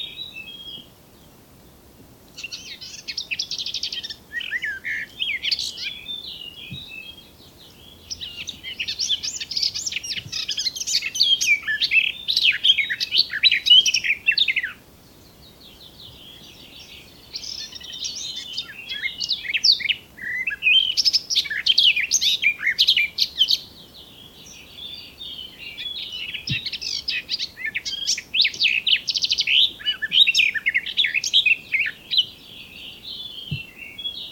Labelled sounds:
Garden Warbler (Sylvia borin)
- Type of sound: song